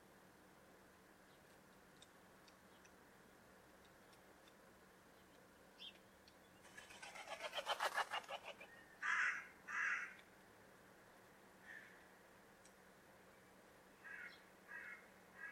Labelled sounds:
Hooded Crow (Corvus cornix)